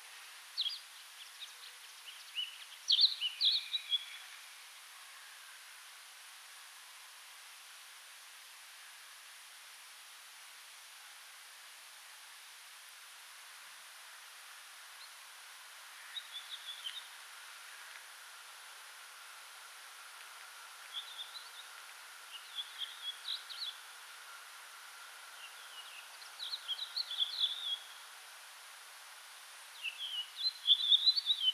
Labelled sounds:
Crested Lark (Galerida cristata)
- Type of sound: imitation, song
- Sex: male
- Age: adult
- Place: 's-Hertogenbosch, 's-Hertogenbosch, Noord-Brabant, Netherlands
- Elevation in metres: 10
- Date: 2015-03-22 17:59